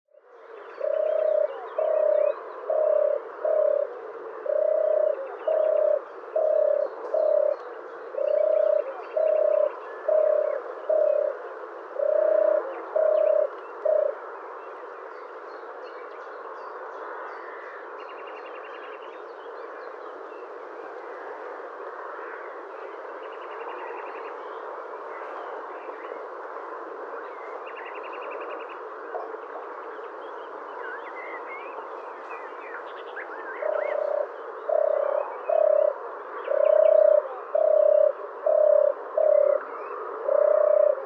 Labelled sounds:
European Turtle Dove (Streptopelia turtur)
- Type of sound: song
- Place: Villars-les-Dombes, Ain, Rhône-Alpes, France
- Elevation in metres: 280
- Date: 2011-05-21